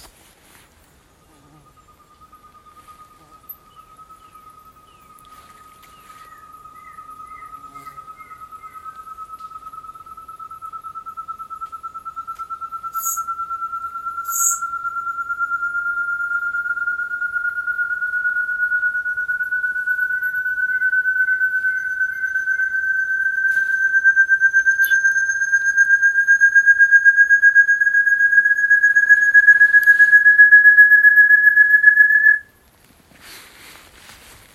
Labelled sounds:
Schwartz's Antthrush (Chamaeza turdina)
- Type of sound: song
- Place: Otún Quimbaya, Pereira, Risaralda, Colombia
- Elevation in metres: 2200
- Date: 2020-06-07 10:30